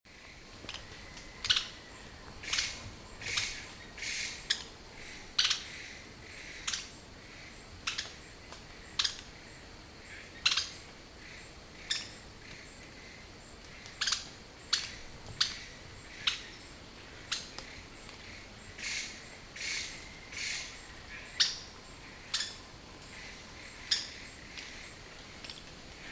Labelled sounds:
White-chinned Woodcreeper (Dendrocincla merula)